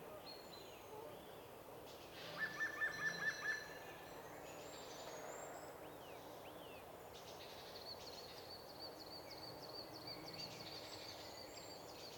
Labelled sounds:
European Green Woodpecker (Picus viridis)